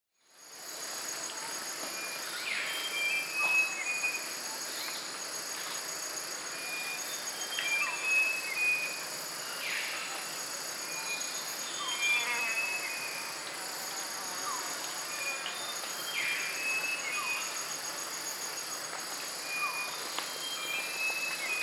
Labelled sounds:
Rusty Mouse-warbler (Origma murina)
- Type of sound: song
- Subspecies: capitalis
- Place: Saporkren, Waigeo Selatan, Kabupaten Raja Ampat, Papua Barat, Indonesia
- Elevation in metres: 200
- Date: 2019-08-26 16:00